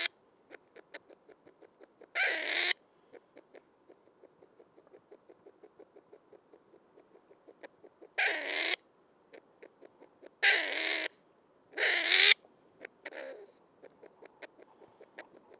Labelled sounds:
Grey Partridge (Perdix perdix)
- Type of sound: song